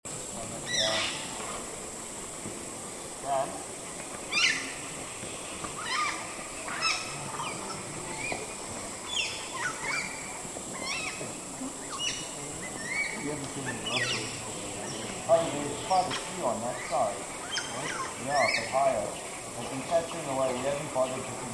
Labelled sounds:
Greater Vasa Parrot (Coracopsis vasa)
- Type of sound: call
- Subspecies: drouhardi
- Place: Mahajanga Province; Ankarafantsika National Park, Madagascar
- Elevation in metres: 180
- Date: 2015-11-27 16:30
- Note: Very vocal here, where it seems commoner than Lesser Vasa. Feeding on mangoes and eucalyptus seeds in the trees by the car park